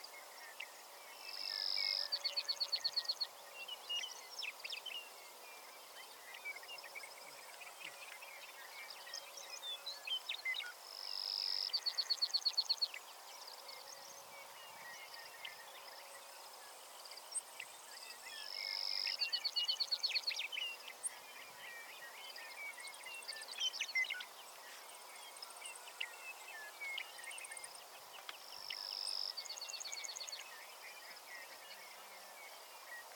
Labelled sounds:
Brewer's Sparrow (Spizella breweri)
- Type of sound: song
- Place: Norfolk, Larimer County, Colorado, United States
- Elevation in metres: 1800
- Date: 2016-06-15 07:00
- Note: Shortgrass prairie with small shrubs. Recording edited for clarity